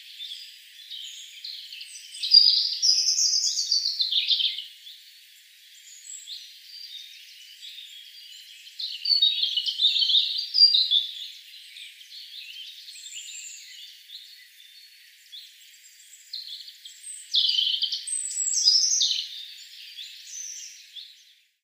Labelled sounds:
European Robin (Erithacus rubecula)
- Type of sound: song